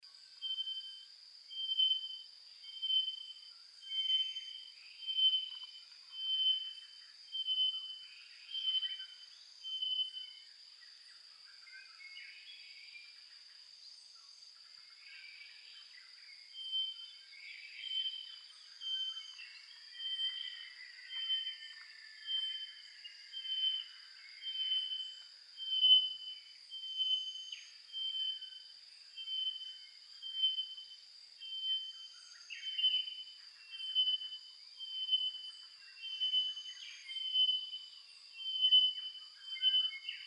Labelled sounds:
Black-faced Rufous Warbler (Bathmocercus rufus)
- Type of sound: song
- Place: The Neck, Bwindi NP, Kinkiizi, Kanungu, Western Region, Uganda
- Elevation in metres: 1500
- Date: 2015-02-28 15:38
- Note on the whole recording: Presumably same individual as in XC241603. Habitat: primary evergreen forest